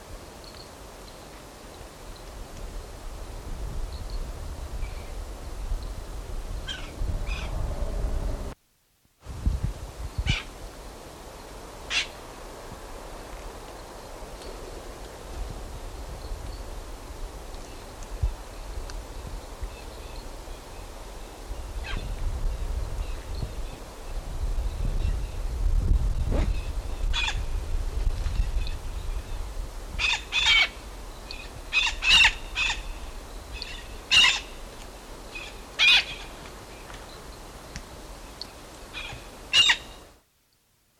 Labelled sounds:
Golden-plumed Parakeet (Leptosittaca branickii)
- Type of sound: call